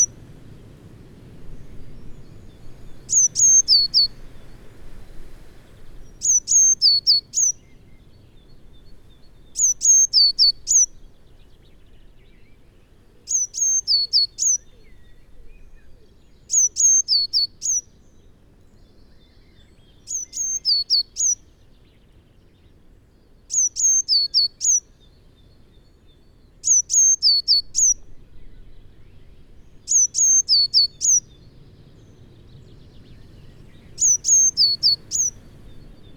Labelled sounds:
Eurasian Blue Tit (Cyanistes caeruleus)
- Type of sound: song